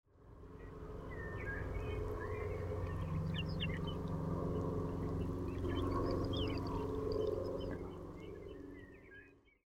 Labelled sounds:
Great Snipe (Gallinago media)
- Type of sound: song
- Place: Uppsala, Uppsala län, Sweden
- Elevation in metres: 10
- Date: 2018-05-11 21:30
- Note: 00:05